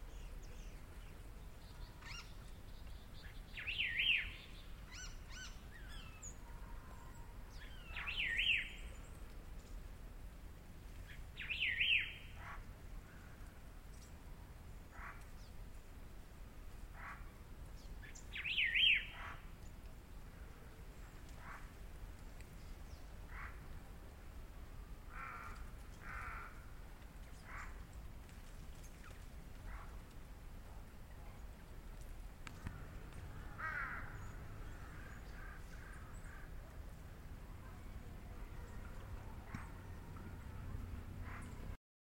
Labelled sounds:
Variegated Laughingthrush (Trochalopteron variegatum)